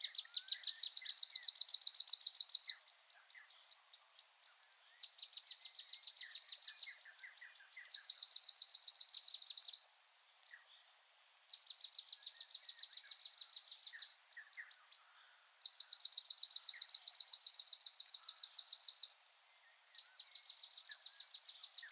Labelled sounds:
Common Shelduck (Tadorna tadorna)
- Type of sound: call